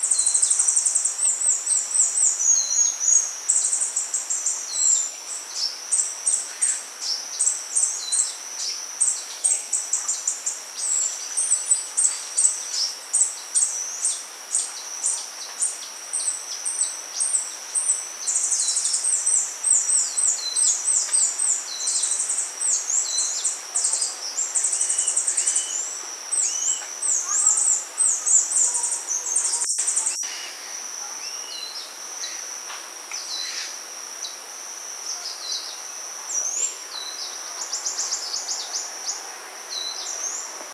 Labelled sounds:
Purple-throated Sunbird (Leptocoma sperata)
- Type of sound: song